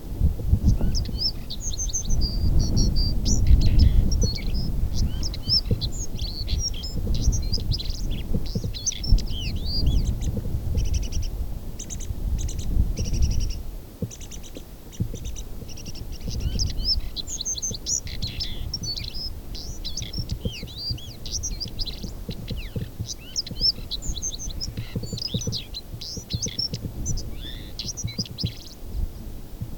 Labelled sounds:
Przevalski's Redstart (Phoenicurus alaschanicus)
- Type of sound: song
- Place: "Alashan Hills", Haixi Mengguzuzangzuzizhizhou, Qinghai Sheng, China
- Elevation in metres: 3800
- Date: 2016-06-08 08:00